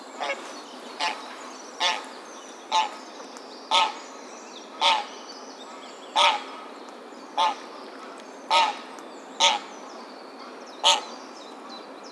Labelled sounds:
Greylag Goose (Anser anser)
- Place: Soest, Soest, Utrecht, Netherlands
- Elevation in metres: 40
- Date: 2023-04-19 11:00